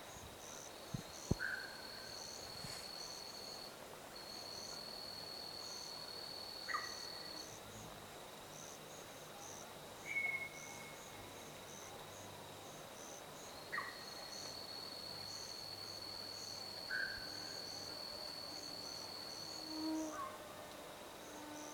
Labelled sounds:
Yellow-breasted Chat (Icteria virens)
- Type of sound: call